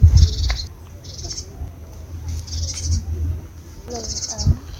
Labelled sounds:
Eurasian Blue Tit (Cyanistes caeruleus)
- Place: Casa del Parco Vigna Cardinali (near Roma), Città Metropolitana di Roma, Lazio, Italy
- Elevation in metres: 30
- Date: 2022-10-06 15:00